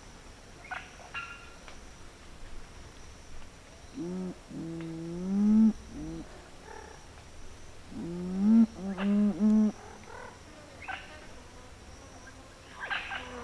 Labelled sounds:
Crestless Curassow (Mitu tomentosum)
- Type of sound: song